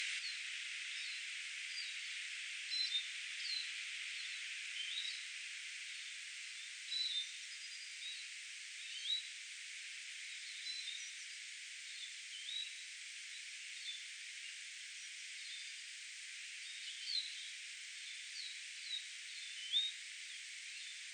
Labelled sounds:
Eurasian Siskin (Spinus spinus)
- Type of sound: call
- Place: Siebentischwald, Augsburg, Bavarian Swabia, Bavaria(katta 1), Germany
- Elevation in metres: 500
- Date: 2016-02-11 08:00